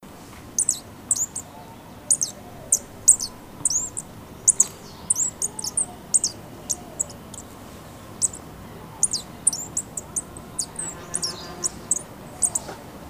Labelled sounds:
Vervain Hummingbird (Mellisuga minima)
- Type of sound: song
- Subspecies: minima
- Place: Port Royal, St. Andrew, Jamaica
- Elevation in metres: 5
- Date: 2010-04-11 06:10